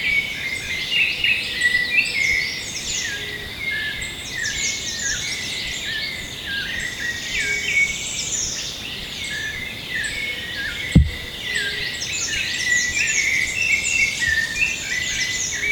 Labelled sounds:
Rufous-bellied Thrush (Turdus rufiventris)
- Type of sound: song